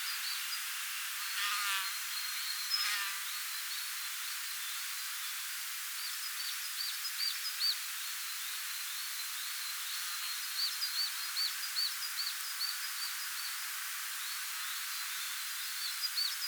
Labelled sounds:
Coal Tit (Periparus ater)
- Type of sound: song